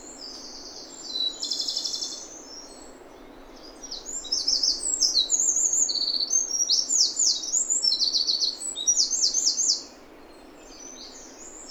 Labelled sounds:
Eurasian Wren (Troglodytes troglodytes)
- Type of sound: song